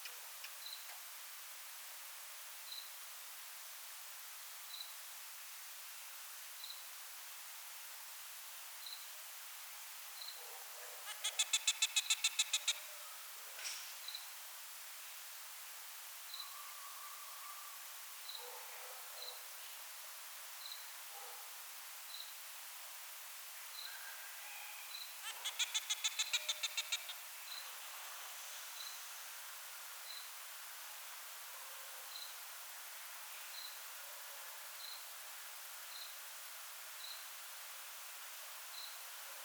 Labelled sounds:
Cooper's Hawk (Accipiter cooperii)